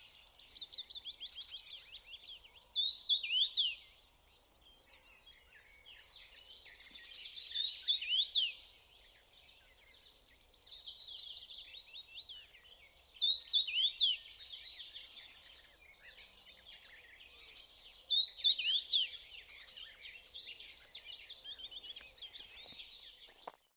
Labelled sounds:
Common Rosefinch (Carpodacus erythrinus)
- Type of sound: song